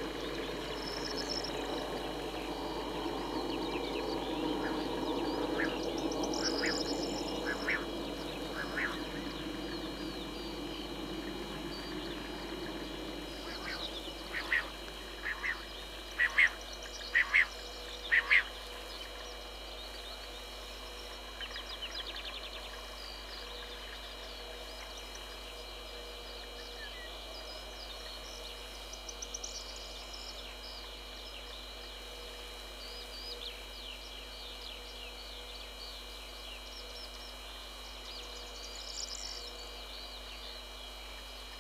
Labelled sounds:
Common Quail (Coturnix coturnix)
- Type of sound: song